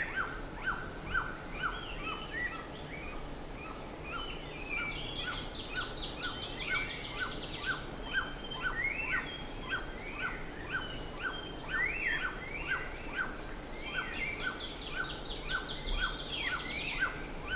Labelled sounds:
Andean Guan (Penelope montagnii)
- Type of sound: call